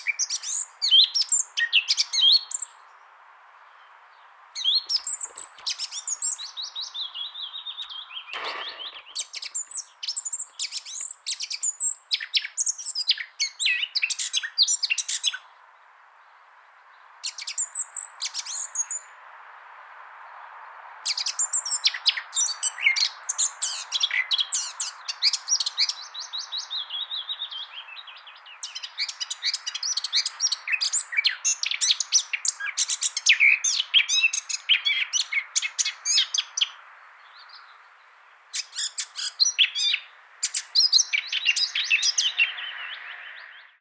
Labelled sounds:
Eurasian Blackcap (Sylvia atricapilla)
- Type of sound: song